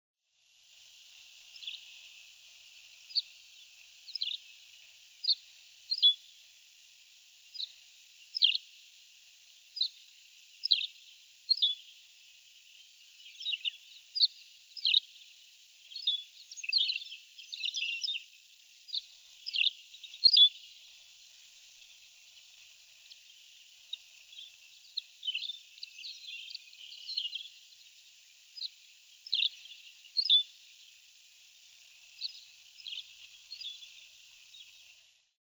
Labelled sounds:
Thick-billed Longspur (Rhynchophanes mccownii)
- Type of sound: song
- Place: Van Tassel Rd by Nebraska state line, Torrington, Wyoming, United States
- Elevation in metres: 1300
- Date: 2013-05-18 13:24